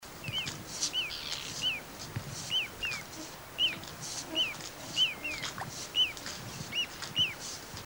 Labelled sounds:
Little Ringed Plover (Charadrius dubius)
- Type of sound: call
- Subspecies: curonicus
- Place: Finland Hailuoto, Finland
- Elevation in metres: 2
- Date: 1982-07-01